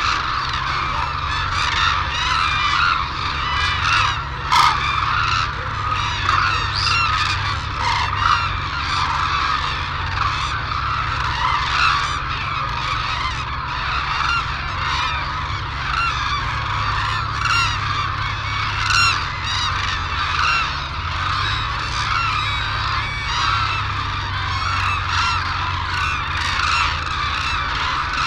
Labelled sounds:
Hooded Crane (Grus monacha)